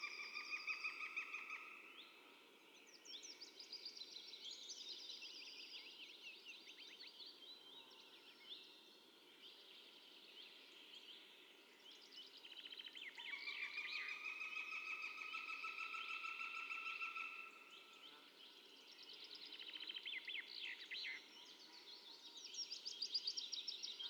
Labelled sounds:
Northern Goshawk (Accipiter gentilis)
- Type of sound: call